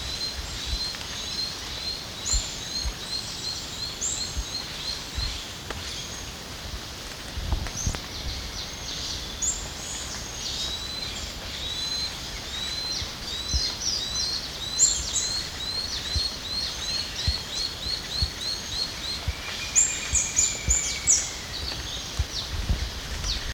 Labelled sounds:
Lanceolated Monklet (Micromonacha lanceolata)
- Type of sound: song